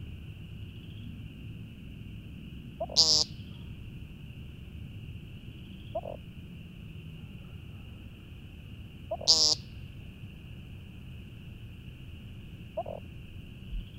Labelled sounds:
American Woodcock (Scolopax minor)